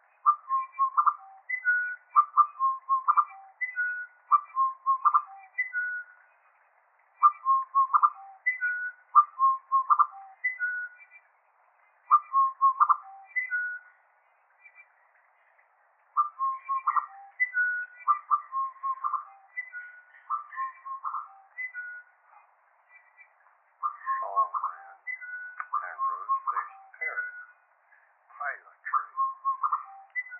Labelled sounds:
Song Wren (Cyphorhinus phaeocephalus)
- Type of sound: song